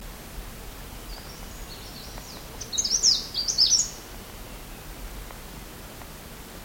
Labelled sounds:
Timor Leaf Warbler (Phylloscopus presbytes)
- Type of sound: song
- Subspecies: presbytes
- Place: Timor Barat, Gunung Mutis, Indonesia
- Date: 1999-04-22
- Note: Previously published on AVoCet as AV5427. Certainty: 100%. ID determined by: not specifically indicated; recordist normally sees birds recorded and indicates if any question; matches knowns. GPS: GoogleEarth